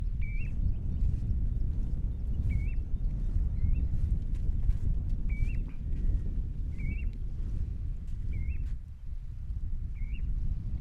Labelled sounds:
Common Ringed Plover (Charadrius hiaticula)
- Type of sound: call
- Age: adult
- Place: Rùm, Highland Council, Scotland, United Kingdom
- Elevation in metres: 0
- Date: 2021-07-01 20:47